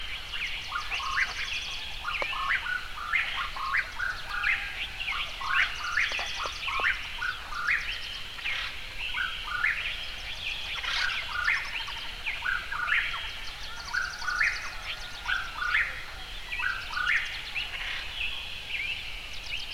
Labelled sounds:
Mexican Whip-poor-will (Antrostomus arizonae)
- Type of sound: song
- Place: Cola de Caballo area, Nuevo Leon, Mexico
- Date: 2000-05-29 06:00
- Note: ID certainty 100%. (Archiv. tape 101 side A track 2 seq. A)